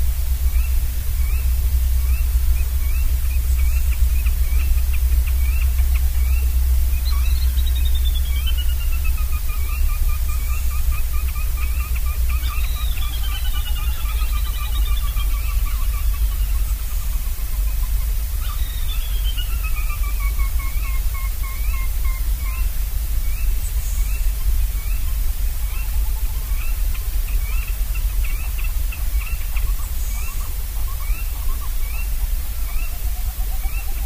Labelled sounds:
Wilson's Snipe (Gallinago delicata)